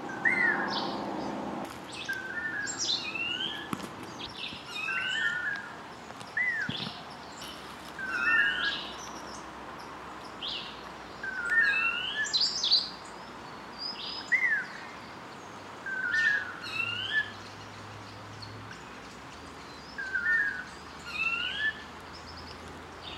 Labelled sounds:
Long-tailed Manakin (Chiroxiphia linearis)
- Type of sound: song